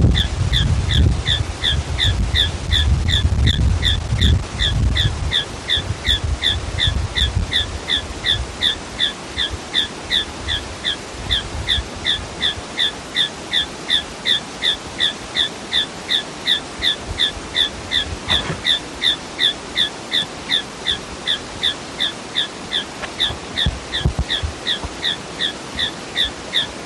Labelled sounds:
Ancash Tapaculo (Scytalopus affinis)
- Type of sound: song